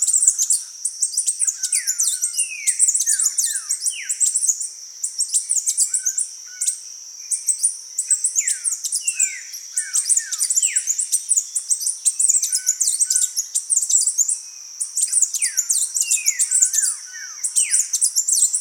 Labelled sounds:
Pearly-breasted Conebill (Conirostrum margaritae)
- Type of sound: song